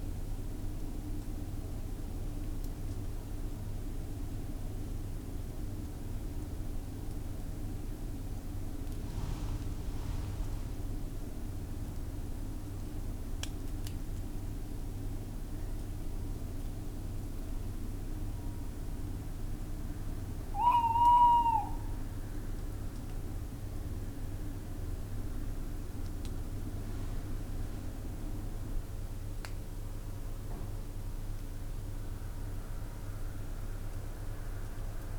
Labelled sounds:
Tawny Owl (Strix aluco)
- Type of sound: call